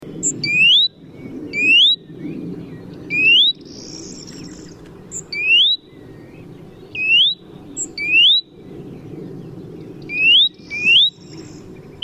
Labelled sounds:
Great Tit (Parus major)
- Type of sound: call, song
- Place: Vilamajor, L'Anoia, Catalunya, Spain
- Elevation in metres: 700
- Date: 2016-04-21 16:42